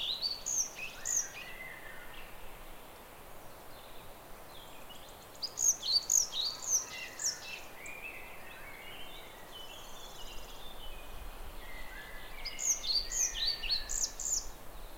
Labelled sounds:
European Pied Flycatcher (Ficedula hypoleuca)
- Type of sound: song